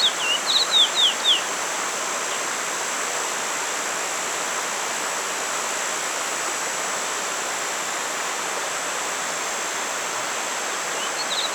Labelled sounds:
Chestnut-bellied Seed Finch (Sporophila angolensis)
- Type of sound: song by a male